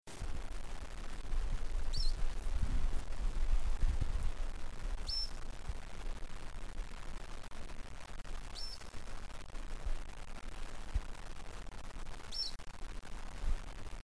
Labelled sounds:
Puna Thistletail (Asthenes helleri)
- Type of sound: call
- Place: Manu Road passing Acjanacu pass, Peru
- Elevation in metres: 3500
- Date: 2003-08-27 9:00
- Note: Call after playback of its song